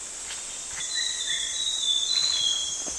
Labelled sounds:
Brown Fulvetta (Alcippe brunneicauda)
- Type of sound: song
- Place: Tabin Wildlife Preserve, Lahad Datu, Sabah, Malaysia
- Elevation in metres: 280
- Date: 2013-08-24 07:00